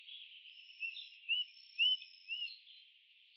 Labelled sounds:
Bright-rumped Attila (Attila spadiceus)
- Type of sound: song
- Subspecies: parambae
- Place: Luis Vargas Torres (Cab. en Playa de Oro) (near Playa de Oro), Eloy Alfaro, Esmeraldas, Ecuador
- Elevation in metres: 90
- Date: 2019-11-07 06:00